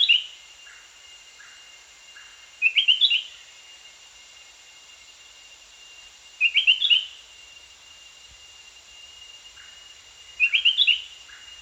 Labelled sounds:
Spectacled Bulbul (Ixodia erythropthalmos)
- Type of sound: song